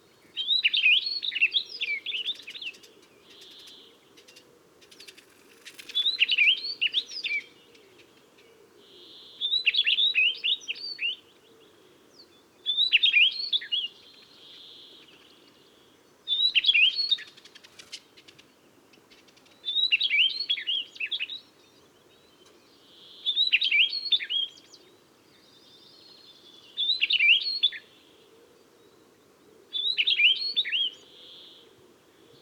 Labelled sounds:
Rustic Bunting (Emberiza rustica)
- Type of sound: song